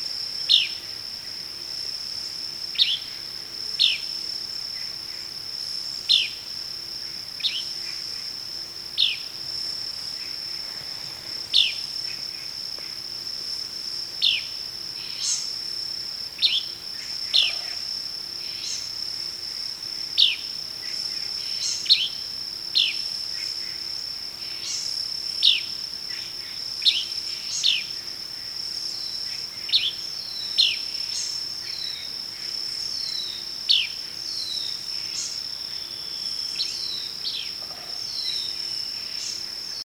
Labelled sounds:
Pacific Elaenia (Myiopagis subplacens)
- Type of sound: dawn song